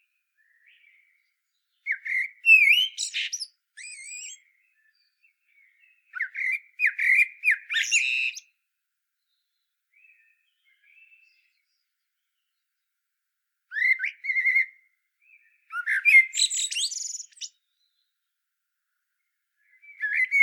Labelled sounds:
Common Blackbird (Turdus merula)
- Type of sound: song